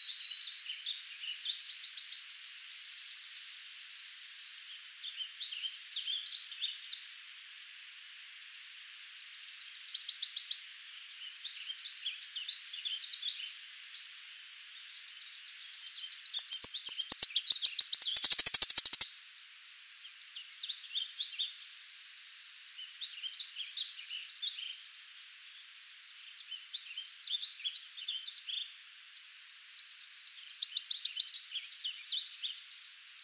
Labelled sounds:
Tennessee Warbler (Leiothlypis peregrina)
- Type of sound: song